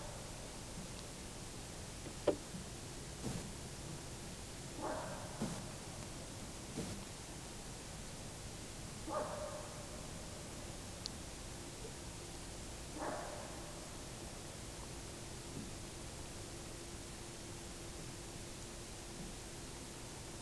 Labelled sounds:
Ural Owl (Strix uralensis)
- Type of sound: alarm call